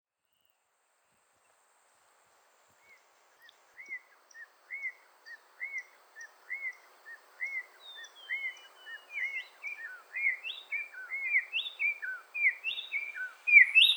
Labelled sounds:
Yellow-tailed Oriole (Icterus mesomelas)
- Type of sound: song
- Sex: male
- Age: adult
- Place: El Empalme, Changuinola District, Bocas del Toro Province, Panama
- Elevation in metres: 20
- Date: 2023-12-13 10:29